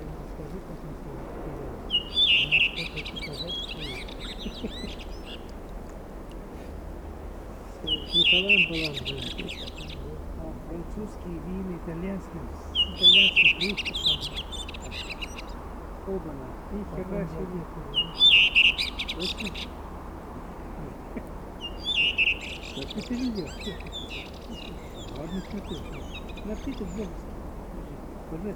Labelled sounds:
Redwing (Turdus iliacus)
- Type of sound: song